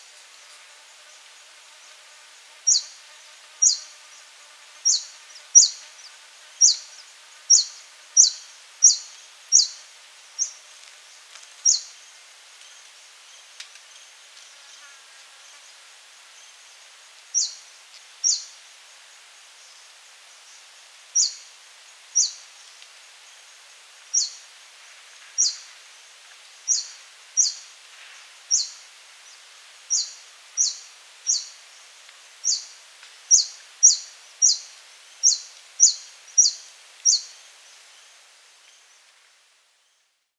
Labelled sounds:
Hume's Leaf Warbler (Phylloscopus humei)
- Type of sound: call